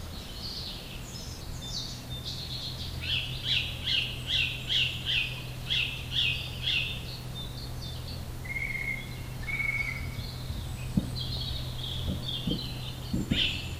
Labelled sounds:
Song Thrush (Turdus philomelos)
- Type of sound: song